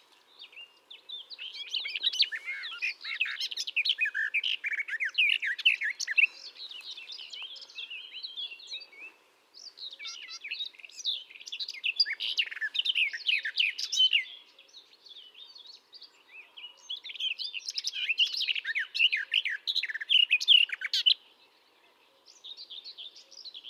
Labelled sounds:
Garden Warbler (Sylvia borin)
- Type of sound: song